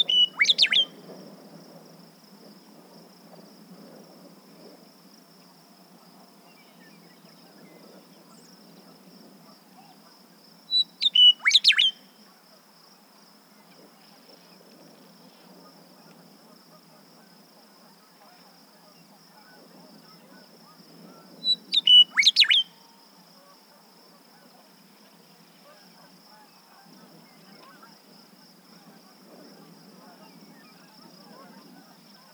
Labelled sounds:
Western Meadowlark (Sturnella neglecta)
- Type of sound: song